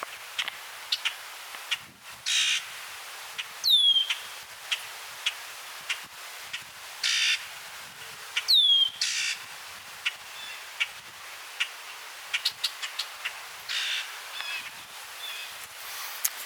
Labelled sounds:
Red-winged Blackbird (Agelaius phoeniceus)
- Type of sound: call
- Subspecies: phoeniceus
- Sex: female, male
- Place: Cape Cod (near Barnstable), Barnstable County, Massachusetts, United States
- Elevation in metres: 0
- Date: 2019-06-16 14:00
- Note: Male and female perched on small tree overlooking pond, about 3 meters above ground and 1 meter apart